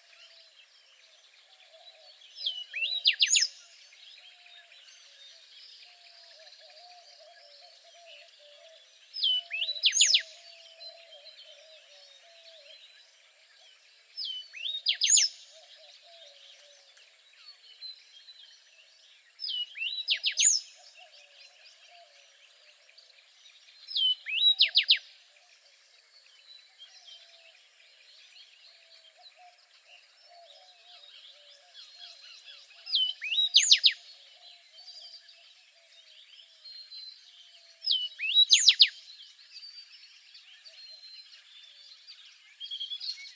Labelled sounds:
Happy Wren (Pheugopedius felix)
- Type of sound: song